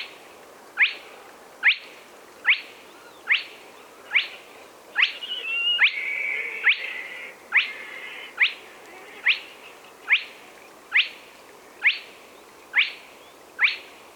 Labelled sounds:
Spotted Crake (Porzana porzana)
- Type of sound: song